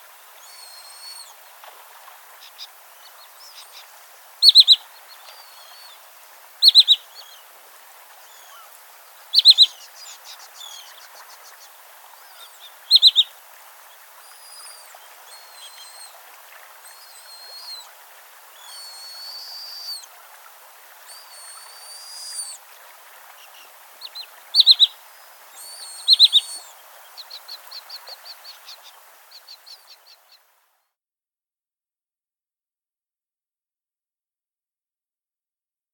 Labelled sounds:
Wood Sandpiper (Tringa glareola)
- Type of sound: call